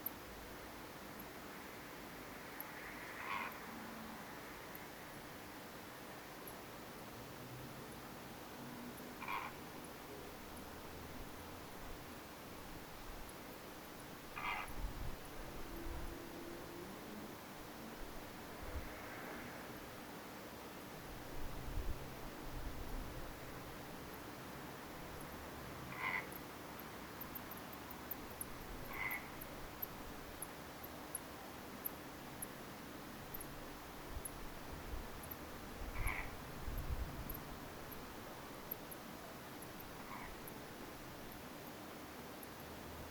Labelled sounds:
Greater Flamingo (Phoenicopterus roseus)
- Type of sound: nocturnal flight call
- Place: Valencia city, Comunidad Valenciana, Spain
- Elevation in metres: 10
- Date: 2020-05-22 01:33
- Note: Nocturnal recording in the city. Unedited